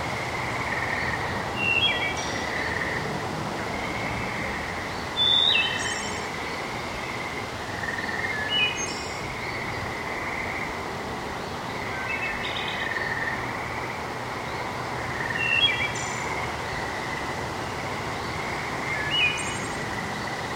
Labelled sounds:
Wood Thrush (Hylocichla mustelina)
- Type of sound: song